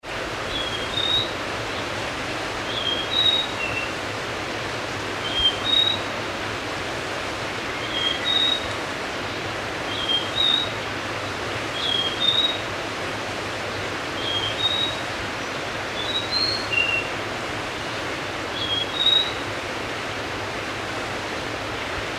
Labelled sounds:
Slaty-backed Nightingale-Thrush (Catharus fuscater)
- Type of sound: soong
- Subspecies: fuscater
- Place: Zamora-Chinchipe: Reserva Tapichalaca, near Q. Cristopher Parson, Ecuador
- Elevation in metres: 2000
- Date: 2004-02-08 16:15
- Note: Tall humid forest